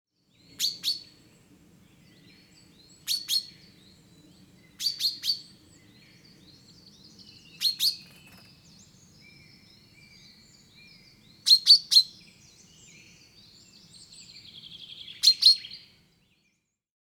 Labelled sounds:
Common Chaffinch (Fringilla coelebs)
- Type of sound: call
- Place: Belvis, Aude, Occitanie, France
- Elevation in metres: 1000
- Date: 2023-04-09 09:45